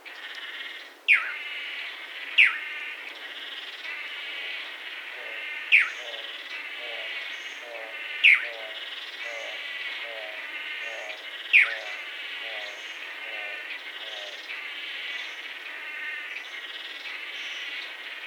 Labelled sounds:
Blue Manakin (Chiroxiphia caudata)
- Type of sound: Lekking display